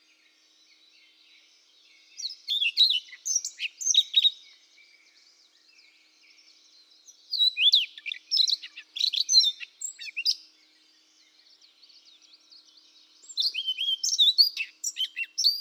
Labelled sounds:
Siberian Rubythroat (Calliope calliope)
- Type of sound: song